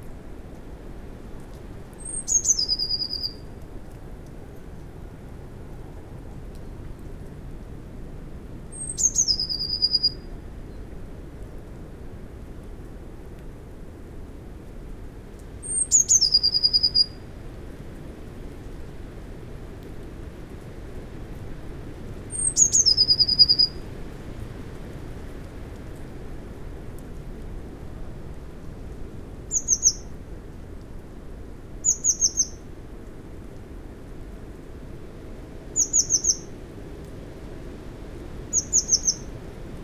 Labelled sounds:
Eurasian Blue Tit (Cyanistes caeruleus)
- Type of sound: song